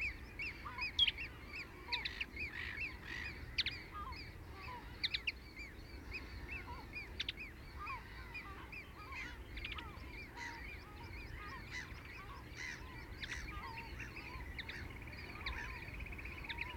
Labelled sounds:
Common Linnet (Linaria cannabina)